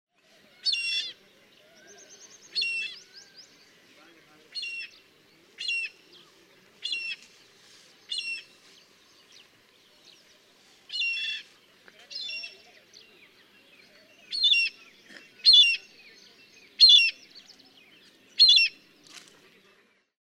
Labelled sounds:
Indian Grey Hornbill (Ocyceros birostris)
- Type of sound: call
- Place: Keoladeo National Park, Bharatpur, Rajasthan, India
- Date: 2019-04-06 07:00